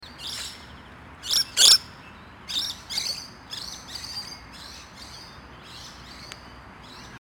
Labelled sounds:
Musk Lorikeet (Glossopsitta concinna)
- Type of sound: flight call
- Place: Adelaide, South Australia, Australia
- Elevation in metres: 20
- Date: 2012-05-28 14:00